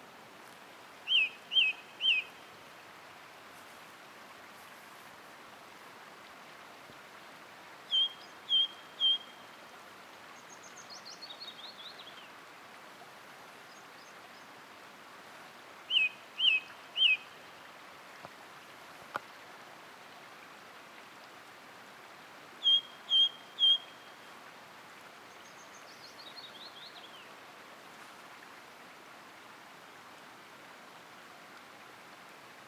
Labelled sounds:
Ring Ouzel (Turdus torquatus)
- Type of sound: song